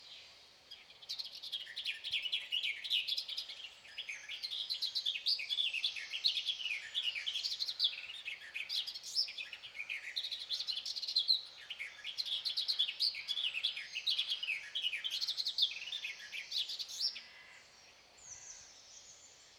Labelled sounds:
Garden Warbler (Sylvia borin)
- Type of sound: imitation, song, subsong
- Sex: male
- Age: adult
- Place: Arrondissement de Montbard (near Chassey), Côte-d'Or, Bourgogne-Franche-Comté, France
- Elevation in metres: 320
- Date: 2023-06-06 07:00
- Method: in the hand